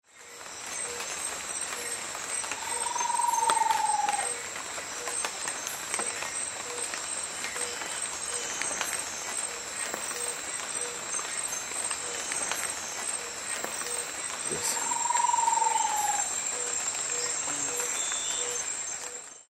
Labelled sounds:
Choco Screech Owl (Megascops centralis)
- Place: Buenaventura, Valle del Cauca, Colombia
- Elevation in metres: 100
- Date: 2021-09-18 18:30